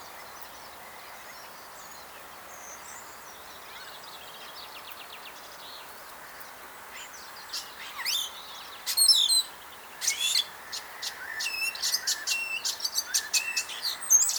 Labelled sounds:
Common Starling (Sturnus vulgaris)